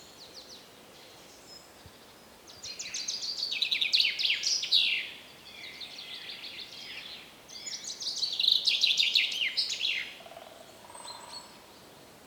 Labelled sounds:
Common Chaffinch (Fringilla coelebs)